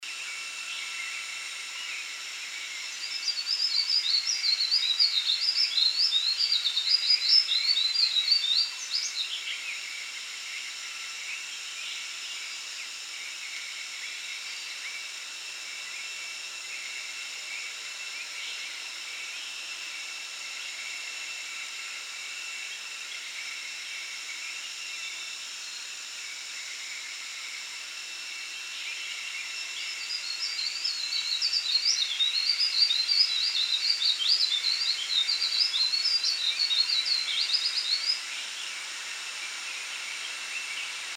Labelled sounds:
Verditer Flycatcher (Eumyias thalassinus)
- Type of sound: song
- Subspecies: thalassoides
- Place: Base of Old road to Fraser's Hill. The Gap, Pahang, Malaysia
- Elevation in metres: 850
- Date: 2019-02-28 07:18